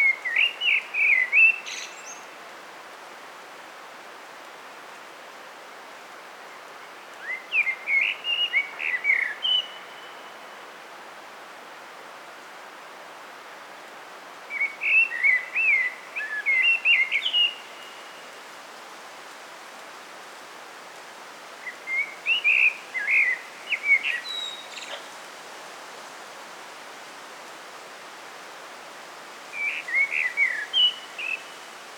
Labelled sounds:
Common Blackbird (Turdus merula)
- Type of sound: song